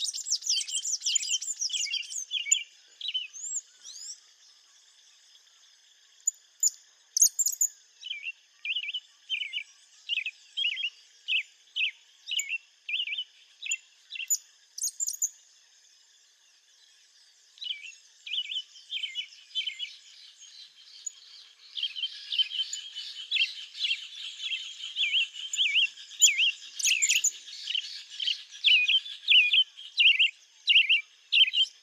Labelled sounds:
Black-billed Thrush (Turdus ignobilis)
- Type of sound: song